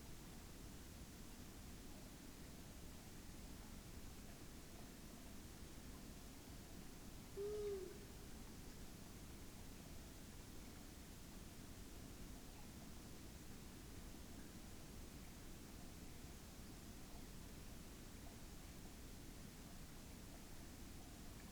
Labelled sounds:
Long-eared Owl (Asio otus)